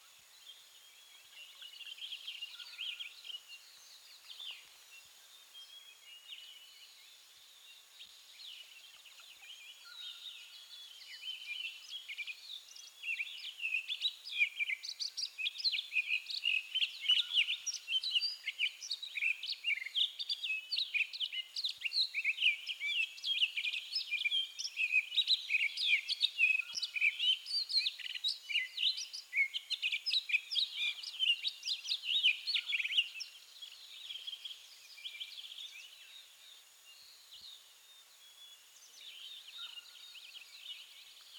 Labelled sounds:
Townsend's Solitaire (Myadestes townsendi)
- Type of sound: song